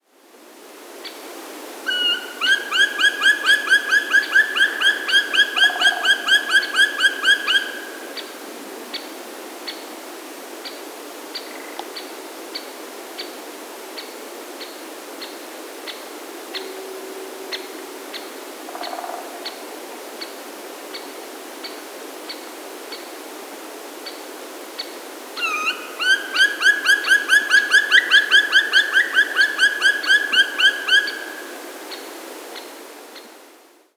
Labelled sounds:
Black Woodpecker (Dryocopus martius)
- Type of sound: song
- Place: Gmina Suszec, pszczyński, śląskie, Poland
- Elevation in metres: 260
- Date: 2019-02-24 09:30
- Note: Mixed forest, high pass filter 300Hz. ZOOM H1